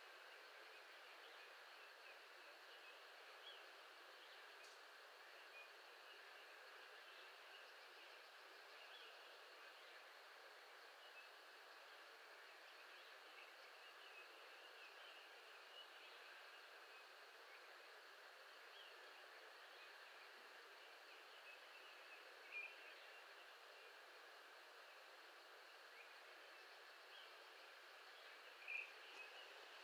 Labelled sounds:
Vermilion Flycatcher (Pyrocephalus obscurus)
- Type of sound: dawn song